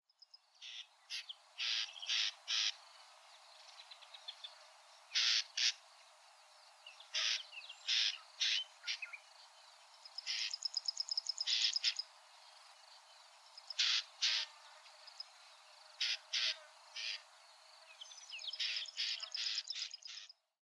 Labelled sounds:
Marsh Warbler (Acrocephalus palustris)
- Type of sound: call
- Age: adult
- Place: City of Matlosana (near Klerksdorp), Southern DC, North West, South Africa
- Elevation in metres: 1300
- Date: 2022-01-05 16:30
- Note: Calling from overgrown weedy area